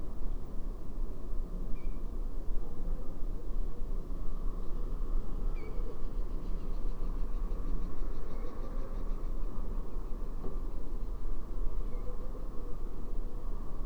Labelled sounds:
European Golden Plover (Pluvialis apricaria)
- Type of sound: nocturnal flight call
- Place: Rosslare Harbour, Wexford, County Wexford, Ireland
- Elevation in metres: 20
- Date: 2022-10-19 22:00